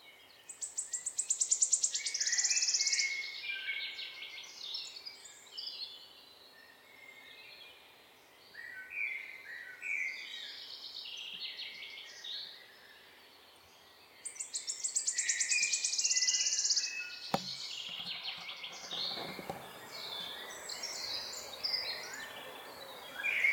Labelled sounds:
Wood Warbler (Phylloscopus sibilatrix)
- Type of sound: song
- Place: Kapellen, Antwerpen, Vlaanderen, Belgium
- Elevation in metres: 20
- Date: 2020-04-27 00:00